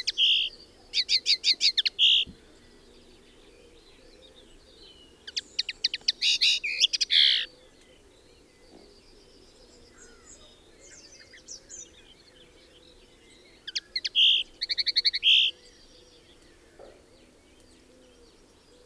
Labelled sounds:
Common Linnet (Linaria cannabina)
- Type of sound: song